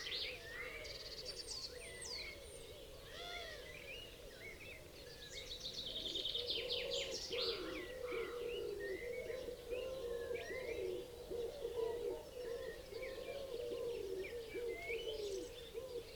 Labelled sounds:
Common Wood Pigeon (Columba palumbus)
- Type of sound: call